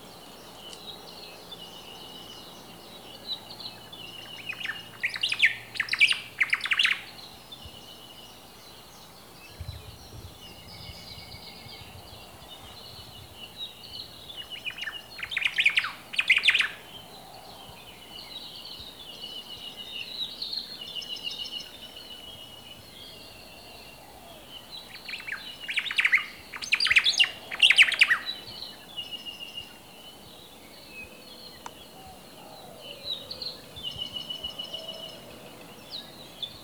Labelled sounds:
Omao (Myadestes obscurus)
- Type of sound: song